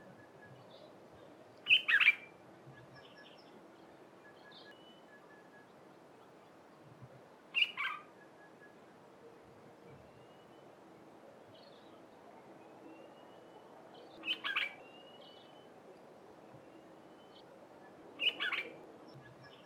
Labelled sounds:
African Red-eyed Bulbul (Pycnonotus nigricans)
- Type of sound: dawn song
- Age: adult
- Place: Emthanjeni Local Municipality, Bo-Karoo, Northern Cape, South Africa
- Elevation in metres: 1400
- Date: 2020-10-16 08:00
- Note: Bird heard calling from bushes on the edge of a rocky ledge in the arid central Karoo